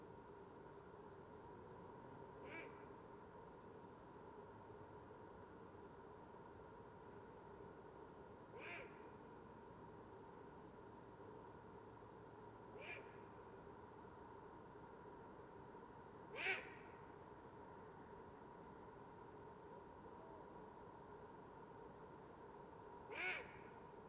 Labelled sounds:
Grey Heron (Ardea cinerea)
- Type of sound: nocturnal flight call
- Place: Gießen, Gießen, Hessen, Germany
- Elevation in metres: 170
- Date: 2021-11-05 21:26